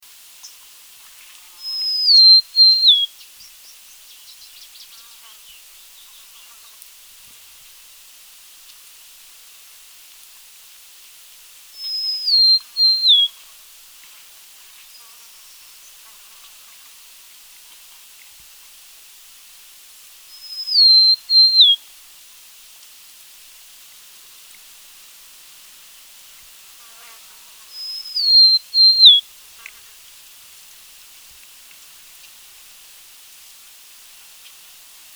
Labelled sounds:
Golden-crowned Sparrow (Zonotrichia atricapilla)
- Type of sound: song
- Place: Nome-Kougarok Road, Nome, Alaska, United States
- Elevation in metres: 100
- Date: 2015-06-01 15:05